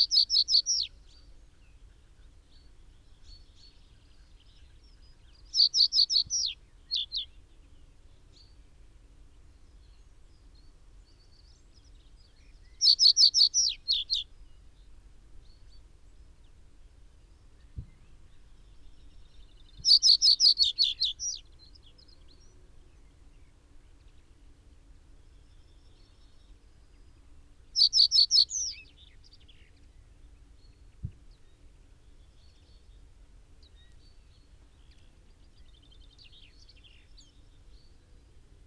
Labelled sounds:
Common Reed Bunting (Emberiza schoeniclus)
- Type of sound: song